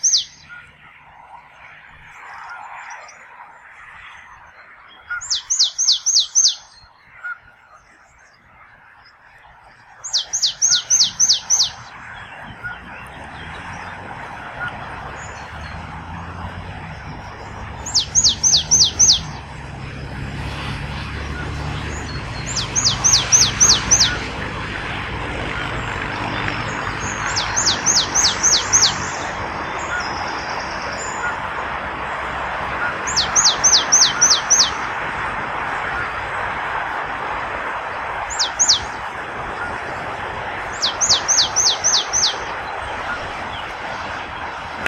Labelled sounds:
Marsh Tit (Poecile palustris)
- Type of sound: song